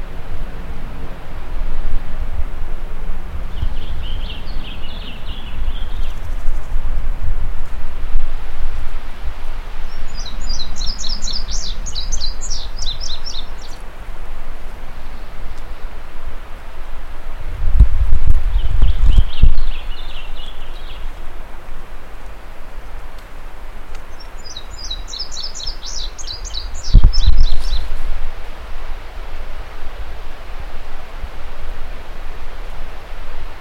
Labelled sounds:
Indigo Bunting (Passerina cyanea)
- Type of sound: song